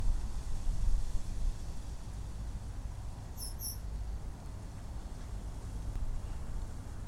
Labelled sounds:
Dunnock (Prunella modularis)
- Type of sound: nocturnal flight call
- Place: Jarrow, County Durham, Great Britain, United Kingdom
- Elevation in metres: 30
- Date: 2020-11-30 22:49